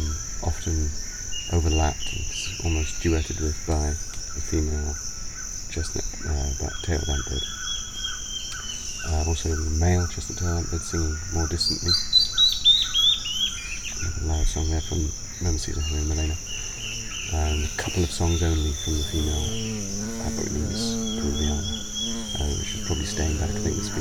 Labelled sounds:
Southern Chestnut-tailed Antbird (Sciaphylax hemimelaena)
- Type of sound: song